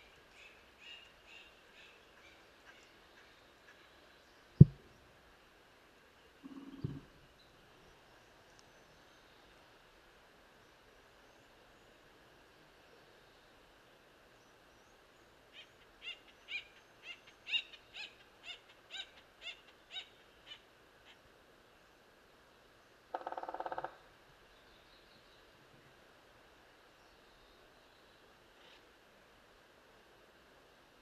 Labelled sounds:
Acorn Woodpecker (Melanerpes formicivorus)